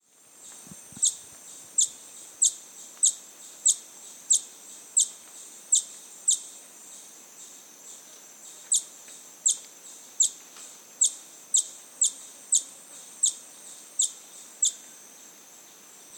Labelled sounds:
Long-tailed Hermit (Phaethornis superciliosus)
- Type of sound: song
- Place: Cabo Frio camp -- Biological Dynamics of Forest Fragments Project, Brazil
- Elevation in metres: 100
- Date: 2018-07-14 11:53